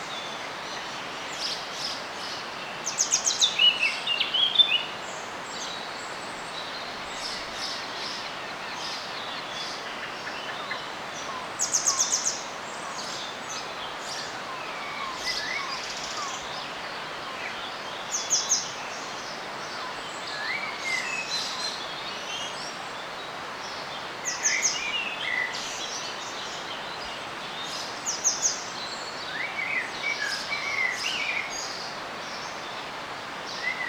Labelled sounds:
Grey Wagtail (Motacilla cinerea)
- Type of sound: song